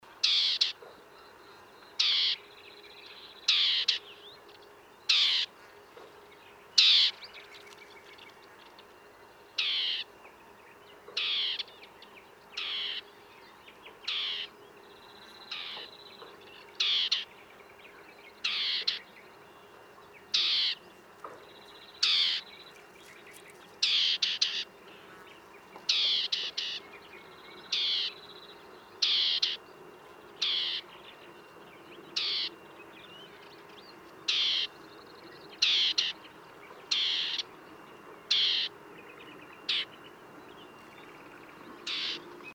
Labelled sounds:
Dartford Warbler (Curruca undata)
- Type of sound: call
- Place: Serra de Rubió, Anoia, Catalunya, Spain
- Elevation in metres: 800
- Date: 2017-06-11 09:00